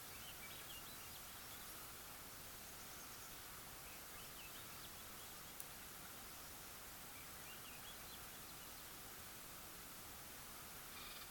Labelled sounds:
Swainson's Thrush (Catharus ustulatus)